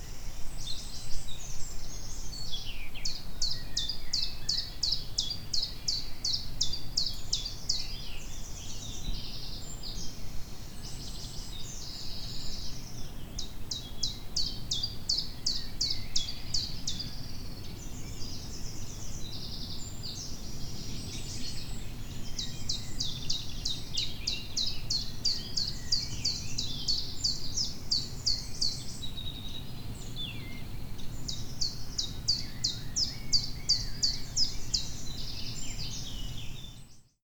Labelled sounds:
Common Chiffchaff (Phylloscopus collybita)
- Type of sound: song